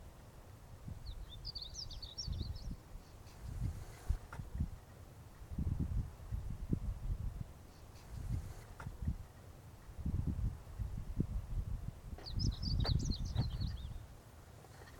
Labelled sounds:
Painted Bunting (Passerina ciris)
- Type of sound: song
- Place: Picture Canyon, Baca County, Colorado, United States
- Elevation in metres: 1300
- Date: 2016-05-14 13:30
- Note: Two song clauses from territorial male. Some wind noise spliced out from original recording